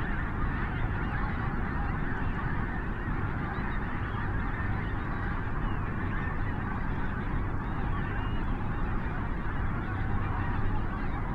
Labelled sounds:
Pink-footed Goose (Anser brachyrhynchus)